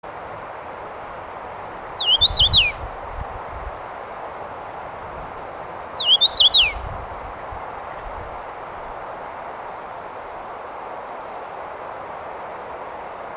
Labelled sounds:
Common Rosefinch (Carpodacus erythrinus)
- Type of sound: song
- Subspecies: grebnitskii
- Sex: male
- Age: adult
- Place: Momskiy Natsional'nyy Ulus, Sakha Republic, Russian Federation
- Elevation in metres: 1200
- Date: 2021-06-27 08:00